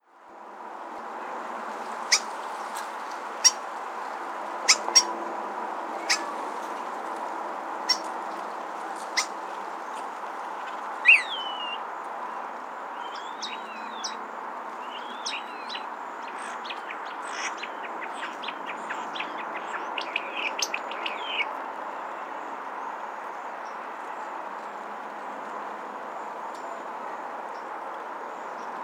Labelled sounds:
Common Starling (Sturnus vulgaris)
- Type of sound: call, imitation, song, mimicry/imitation
- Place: Cuesta Canyon Park (near San Luis Obispo), San Luis Obispo County, California, United States
- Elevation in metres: 90
- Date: 2022-02-05 10:52